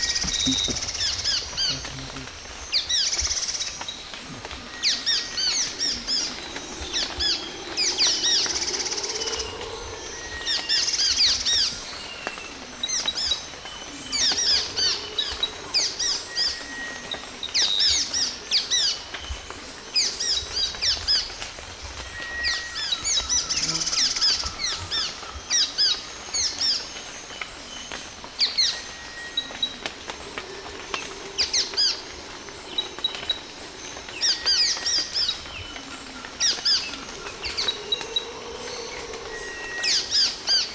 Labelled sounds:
White-flanked Antwren (Myrmotherula axillaris)